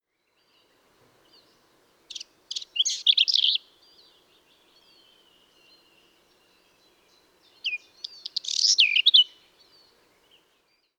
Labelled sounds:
Whinchat (Saxicola rubetra)
- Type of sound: song
- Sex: male
- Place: Terråk, Bindal, Nordland, Norway
- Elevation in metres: 10
- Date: 2021-06-03 11:00